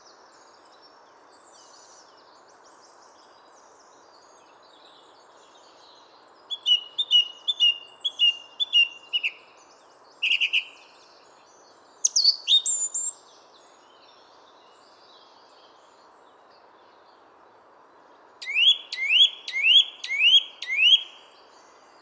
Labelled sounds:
Song Thrush (Turdus philomelos)
- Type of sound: song